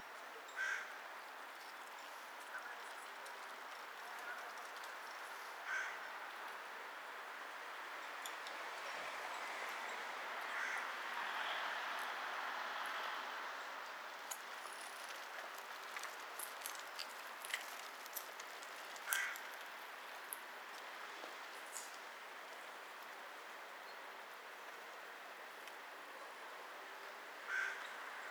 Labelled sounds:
Hooded Crow (Corvus cornix)
- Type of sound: call
- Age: adult
- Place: Berlin-Kreuzberg, Mariannenplatz, Germany
- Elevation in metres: 40
- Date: 2024-04-05 16:25
- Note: Hooded crow (Corvus cornix): The crow perched next to a nest and uttered low, soft calls. I am not sure if the bird was a hen calling for her partner, or a helper who was soothing a hen in the nest. Urban park enviroment with maple, poplar, basswood and plane trees, and also some bushes and lawns. OM System LS-P5; Gain: 8 dB; NR: -12 dB; HPF: Yes; LPD: No; SNR-Quality: C (32 dB ISO /ITU). Weather: 14° C, light wind, mostly overcast sky